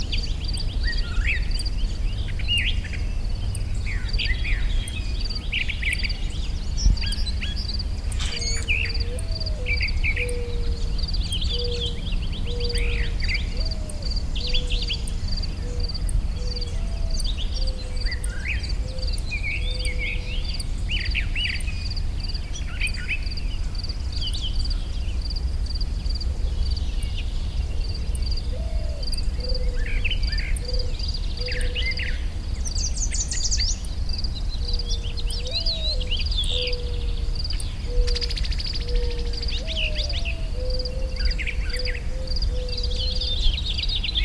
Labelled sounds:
Brown Thrasher (Toxostoma rufum)
- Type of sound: song
- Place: Michigan, Macomb County, United States
- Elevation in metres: 250
- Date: 2008-06-12
- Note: Begins song with imitation of Whip-poor-will, repeated at about 20 sec